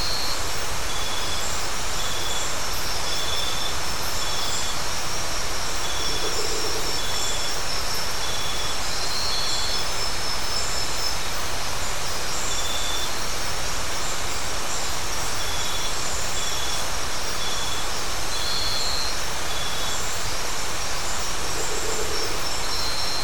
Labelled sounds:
Band-bellied Owl (Pulsatrix melanota)
- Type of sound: song